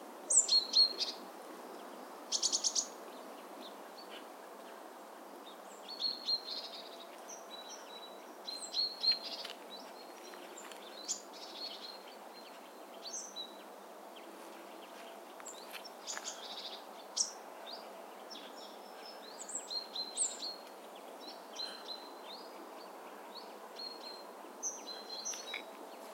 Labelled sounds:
Great Tit (Parus major)
- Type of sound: call
- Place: Bobingen / Schwettinger -in Bayern, Germany
- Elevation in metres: 516
- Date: 2018-09-30